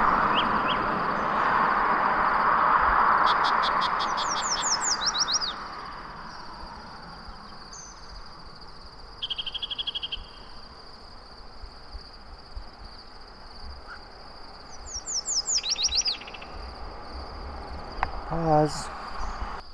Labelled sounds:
Yellow-breasted Chat (Icteria virens)
- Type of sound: song